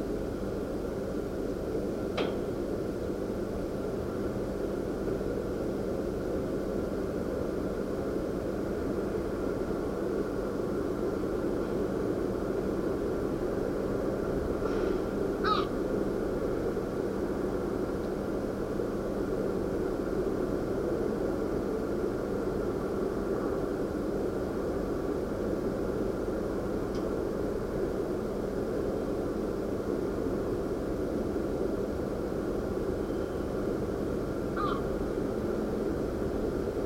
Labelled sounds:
Eurasian Bittern (Botaurus stellaris)